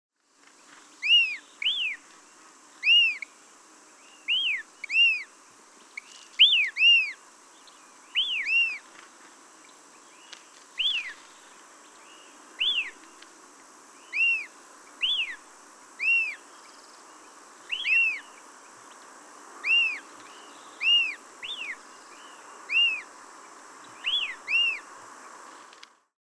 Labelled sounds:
Chilean Elaenia (Elaenia chilensis)
- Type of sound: call
- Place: Termas de Chillan, VIII Región, Chile
- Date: 2018-12-02 09:30